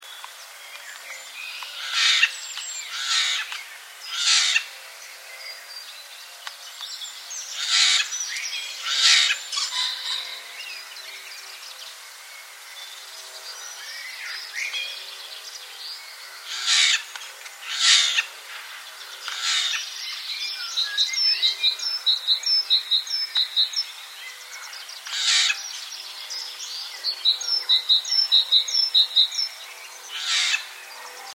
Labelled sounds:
Eurasian Jay (Garrulus glandarius)
- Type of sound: song
- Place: Drentsche Aa, Netherlands
- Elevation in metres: 0
- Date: 2012-04-12